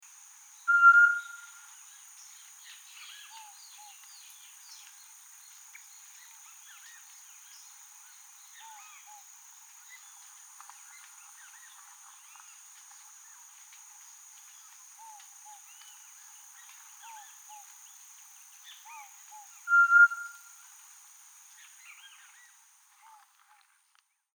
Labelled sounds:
Thicket Tinamou (Crypturellus cinnamomeus)
- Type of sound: song
- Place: Bagaces, Provincia de Guanacaste, Costa Rica
- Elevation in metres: 10
- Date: 2022-09-20 05:30